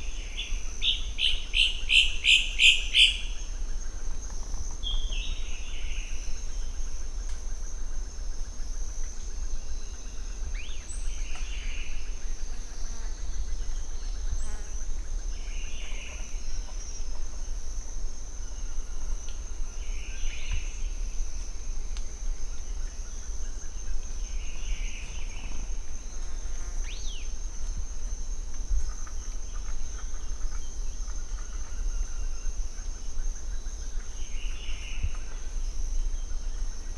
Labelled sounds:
Black-billed Scythebill (Campylorhamphus falcularius)
- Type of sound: song